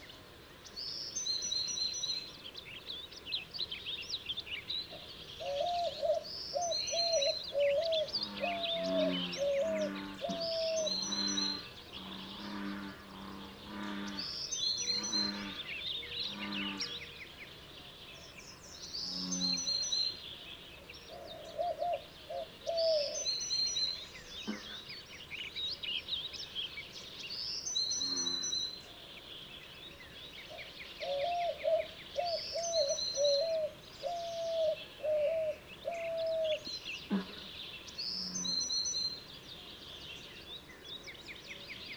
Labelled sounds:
White-winged Dove (Zenaida asiatica)
- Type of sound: song